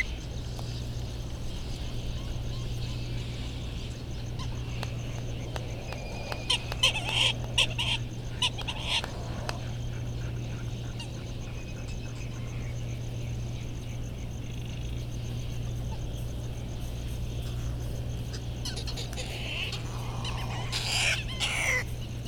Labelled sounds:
Bonin Petrel (Pterodroma hypoleuca)